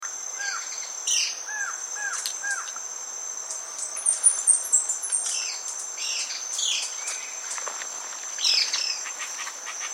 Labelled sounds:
Orange-collared Manakin (Manacus aurantiacus)
- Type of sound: call
- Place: Puntarenas, Costa Rica
- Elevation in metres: 260
- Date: 2012-08-18 08:30